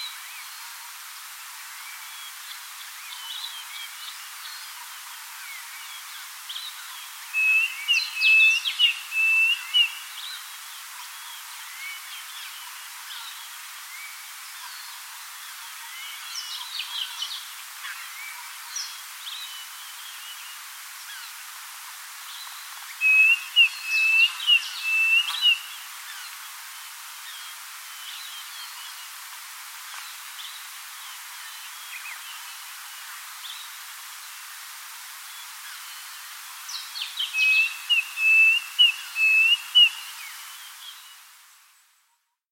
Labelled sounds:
Klaas's Cuckoo (Chrysococcyx klaas)
- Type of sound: song